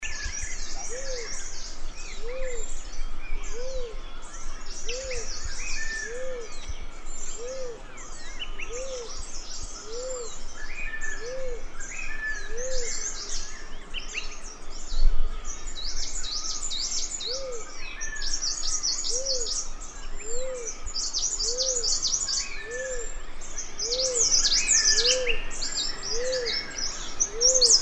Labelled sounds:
Barred Cuckoo-Dove (Macropygia unchall)
- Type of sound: call
- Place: Eaglenest Wildlife Sanctuary, Arunachal Pradesh, India
- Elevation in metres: 2100
- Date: 2011-04-23 06:00